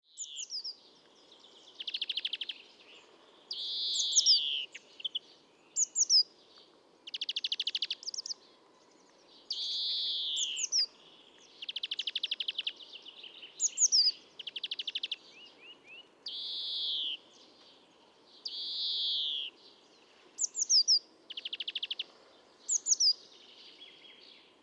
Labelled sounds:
European Greenfinch (Chloris chloris)
- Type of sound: song
- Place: Källedalen, Fröstorp, Tibro, Västergötland, Sweden
- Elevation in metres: 140
- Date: 2017-03-25 10:03